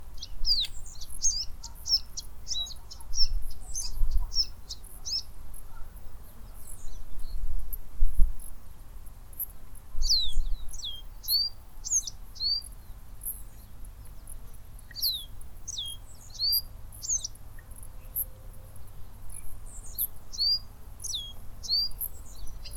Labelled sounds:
Pearly-bellied Seedeater (Sporophila pileata)
- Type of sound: song
- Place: Botucatu, São Paulo, Brazil
- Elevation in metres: 850
- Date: 2018-11-28 10:00